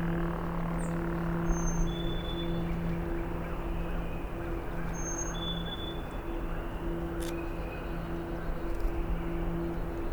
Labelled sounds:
Pickerel Frog (Lithobates palustris)
- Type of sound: advertisement call